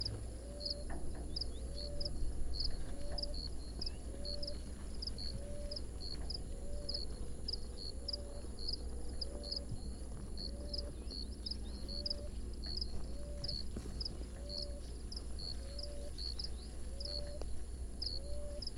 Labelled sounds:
Common Ground Dove (Columbina passerina)
- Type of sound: song
- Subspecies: pallescens
- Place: Privanzas Los Mochis Ahome, Sinaloa, Mexico
- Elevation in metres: 10
- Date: 2019-08-03 08:00
- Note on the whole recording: wildtronics mono amplified TAscam DR05 Adult perched and signing, alone